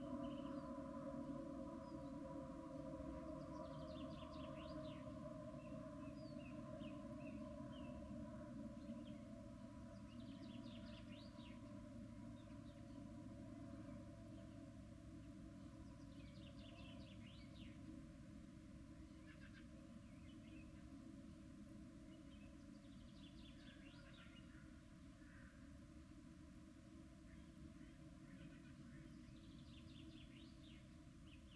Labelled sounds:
Song Thrush (Turdus philomelos)
- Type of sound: song